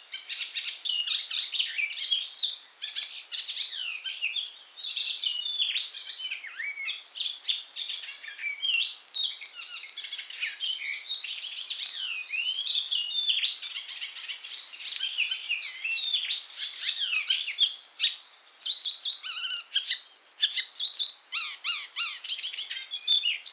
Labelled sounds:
Icterine Warbler (Hippolais icterina)